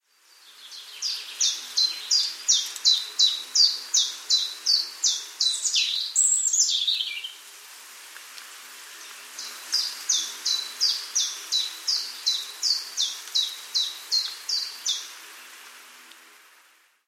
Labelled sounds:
Common Chiffchaff (Phylloscopus collybita)
- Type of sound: song
- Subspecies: collybita
- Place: Chartreuse mountains, France
- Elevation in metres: 1050
- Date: 2000-07-02 08:00